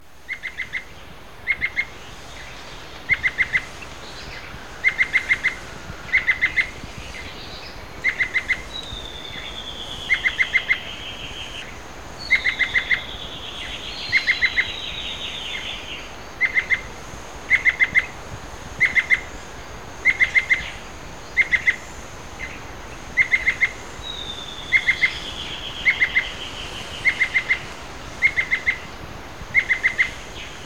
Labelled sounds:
Northern White-fringed Antwren (Formicivora intermedia)
- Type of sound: song
- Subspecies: intermedia
- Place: Morrocoy NP, Falcon, Venezuela
- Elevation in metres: 0
- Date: 1997-02-10 09:00
- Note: ID certainty 100%. (Archiv. tape 53 side B track 3 seq. A)